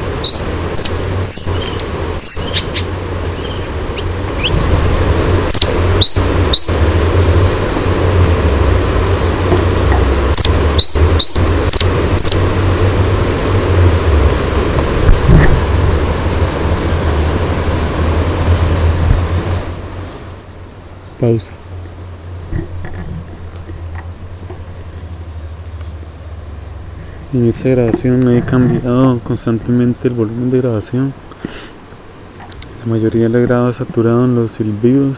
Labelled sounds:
Scaly-breasted Hummingbird (Phaeochroa cuvierii)
- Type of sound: song